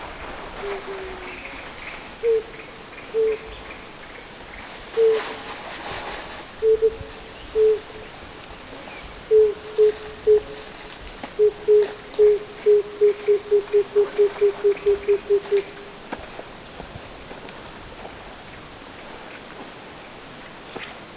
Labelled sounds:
Tambourine Dove (Turtur tympanistria)
- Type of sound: song
- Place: Nyamigado camp (and day trips from here), Mafwemiro forest, Mpwapwa, Dodoma Region, Tanzania
- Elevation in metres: 1996
- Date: 2019-06-21 16:57